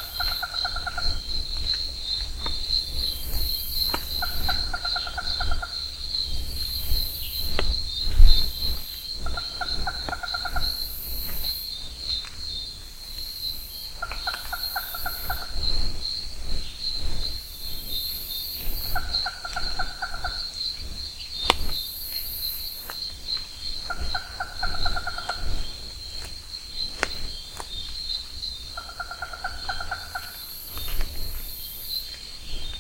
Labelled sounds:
Flores Scops Owl (Otus alfredi)
- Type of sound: song